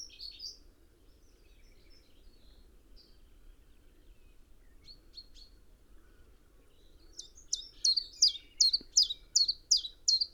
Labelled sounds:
Common Chiffchaff (Phylloscopus collybita)
- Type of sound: song